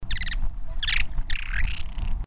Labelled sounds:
Greater Sand Plover (Charadrius leschenaultii)
- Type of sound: song
- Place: Zhanjiang, Guangdong Province, China
- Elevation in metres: 0
- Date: 2022-07-13 16:30